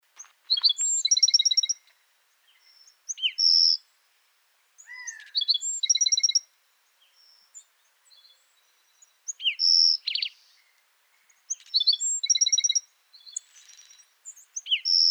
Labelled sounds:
Black-throated Sparrow (Amphispiza bilineata)
- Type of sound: song
- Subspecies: deserticola
- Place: Portal, Arizona, United States
- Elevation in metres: 1400
- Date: 2015-04-29 18:39
- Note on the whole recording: singing from an exposed perch on top of a short mesquite in short desert scrub